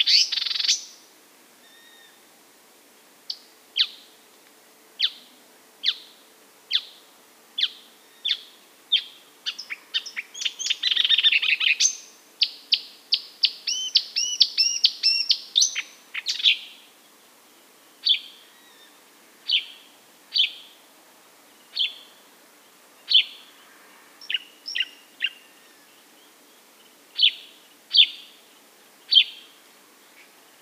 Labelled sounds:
Marsh Warbler (Acrocephalus palustris)
- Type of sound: song